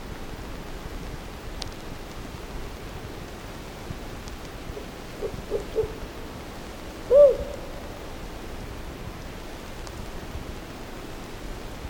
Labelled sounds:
Rufous-banded Owl (Strix albitarsis)
- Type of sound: song